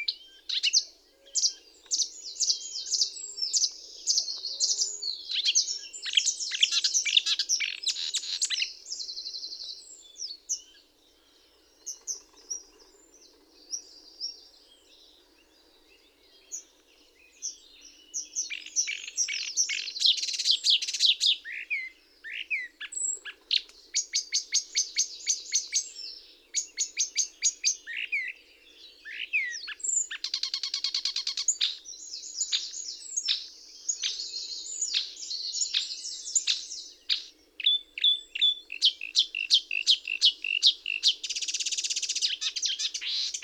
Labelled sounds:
Marsh Warbler (Acrocephalus palustris)
- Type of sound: song